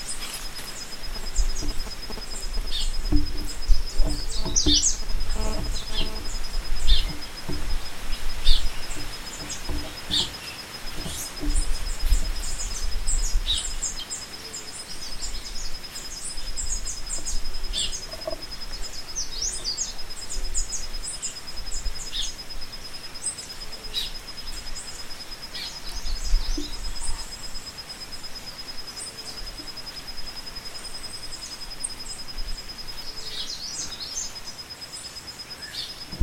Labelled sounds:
Chestnut-capped Warbler (Basileuterus delattrii)
- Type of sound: song